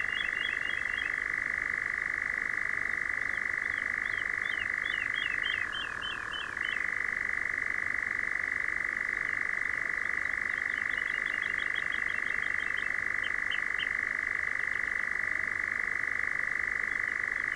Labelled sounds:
European Nightjar (Caprimulgus europaeus)
- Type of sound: song